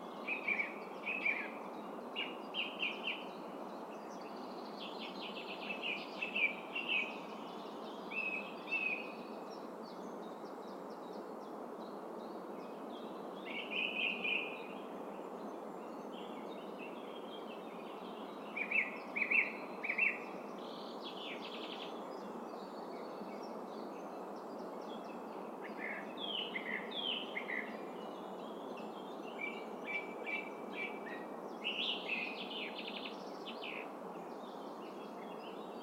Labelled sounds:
Song Thrush (Turdus philomelos)
- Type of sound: song